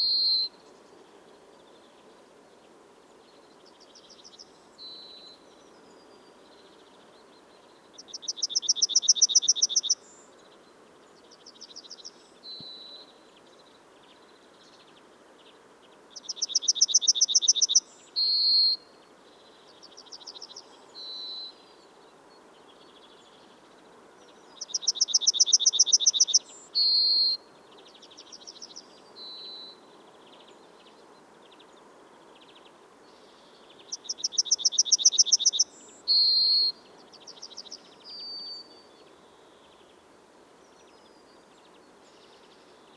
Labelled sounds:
Yellowhammer (Emberiza citrinella)
- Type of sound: song